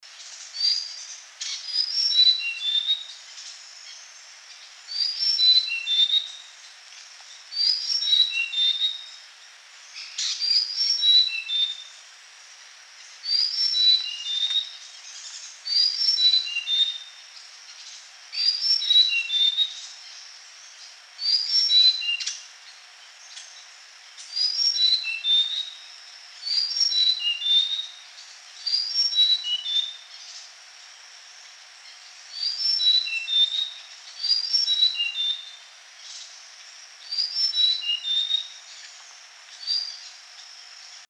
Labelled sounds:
Grey-chested Jungle Flycatcher (Cyornis umbratilis)
- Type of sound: song
- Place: Gunung Danum, Danum Valley Conservation Area, Sabah, Malaysia
- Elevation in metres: 1000
- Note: thanks to James Eaton for helping with ID